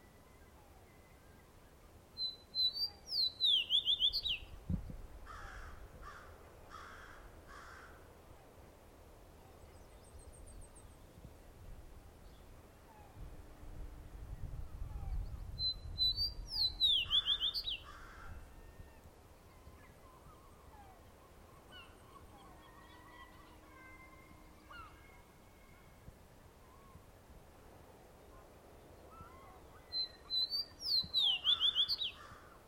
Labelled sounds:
Red Fox Sparrow (Passerella iliaca)
- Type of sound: song